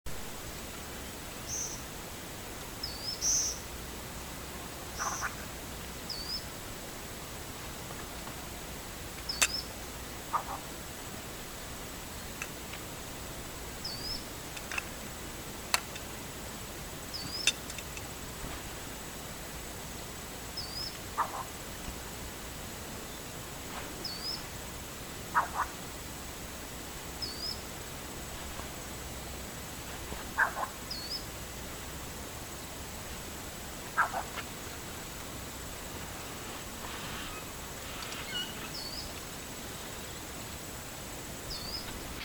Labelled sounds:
Bicolored Wren (Campylorhynchus griseus)
- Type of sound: call
- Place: San Carlos Guaroa, Meta, Colombia
- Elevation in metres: 220
- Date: 2013-10-02 07:00